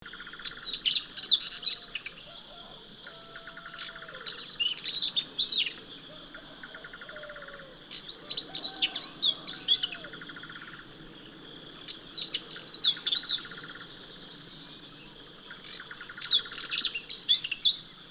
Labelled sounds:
Madagascar Stonechat (Saxicola sibilla)
- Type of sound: song
- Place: Moramanga, Toamasina, Madagascar
- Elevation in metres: 950
- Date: 2010-11-22 06:00